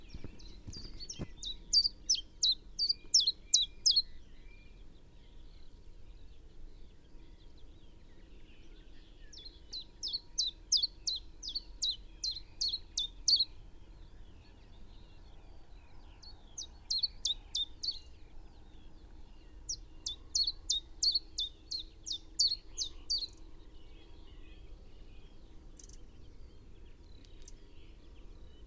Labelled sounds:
Common Chiffchaff (Phylloscopus collybita)
- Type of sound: song, bill snaps
- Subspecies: collybita
- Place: Ryedale District (near Helperthorpe), North Yorkshire, England, United Kingdom
- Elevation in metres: 80
- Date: 2023-04-02 06:48